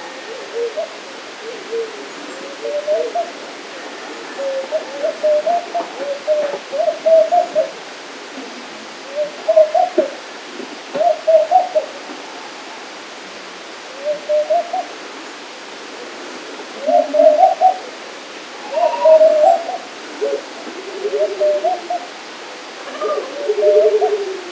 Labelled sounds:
Mourning Collared Dove (Streptopelia decipiens)
- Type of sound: song